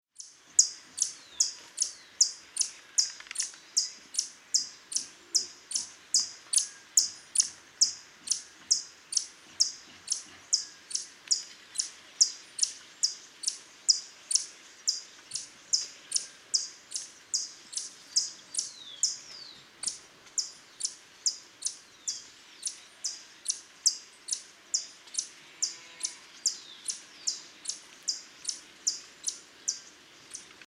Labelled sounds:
Lesser Violetear (Colibri cyanotus)
- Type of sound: song
- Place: Mirador de Quetzales, km70 Cerro de la Muerte, San José, Costa Rica
- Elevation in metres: 2750
- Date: 2010-03-17 16:00